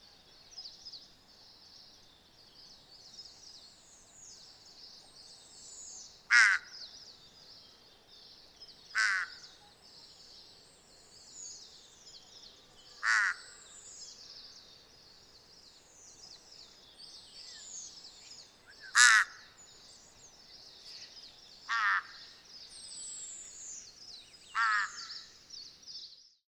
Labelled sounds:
Large-billed Crow (Corvus macrorhynchos)
- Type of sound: call